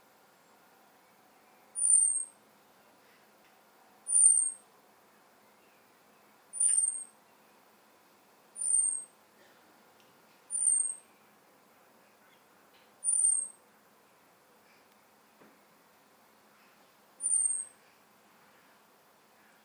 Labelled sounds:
European Robin (Erithacus rubecula)
- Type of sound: alarm call